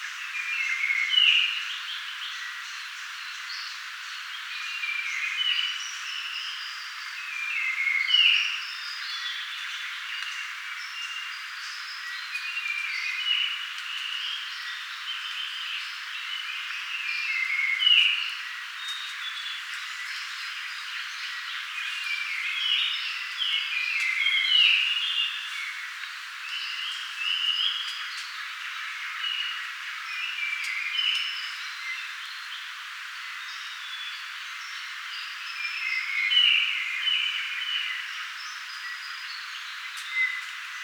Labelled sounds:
Dapple-throat (Arcanator orostruthus)
- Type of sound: song
- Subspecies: sanjei
- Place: Vikongwa camp and general area, Ndundulu, Udzungwa Mts, Tanzania
- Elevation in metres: 1385
- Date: 2018-11-02 06:29